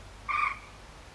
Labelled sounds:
Common Moorhen (Gallinula chloropus)
- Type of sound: call
- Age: adult
- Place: Arrondissement d'Arras (near Hénin-sur-Cojeul), Pas-de-Calais, Hauts-de-France, France
- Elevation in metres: 70
- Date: 2021-08-15 23:30
- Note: Common moorhen call Cri de Gallinule poule d'eau